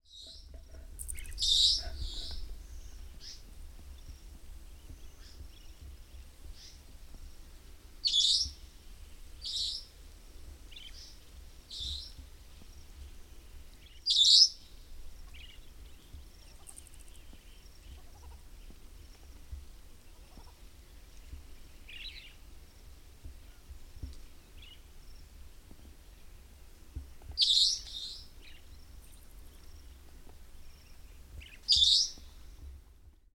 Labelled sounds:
Senegal Parrot (Poicephalus senegalus)
- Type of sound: call
- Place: Kordiabe, Dangme West, Greater Accra Region, Ghana
- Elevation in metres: 80
- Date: 2001-01-12 10:00
- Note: Probably filtered for noise. No exact coordinates (within Shai Hill NP)